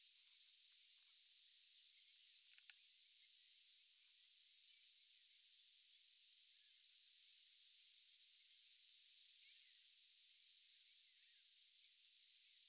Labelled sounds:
Roeseliana azami
- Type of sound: calling song
- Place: Arrondissement de Montpellier (near Lansargues), Hérault, Occitanie, France
- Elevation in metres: 0
- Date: 2017-06-11 20:00